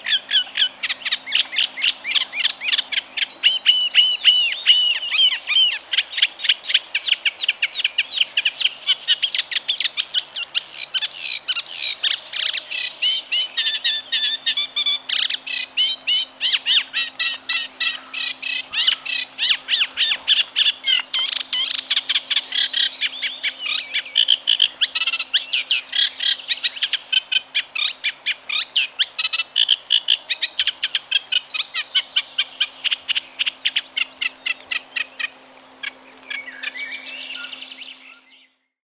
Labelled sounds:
Eurasian Reed Warbler (Acrocephalus scirpaceus)
- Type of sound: song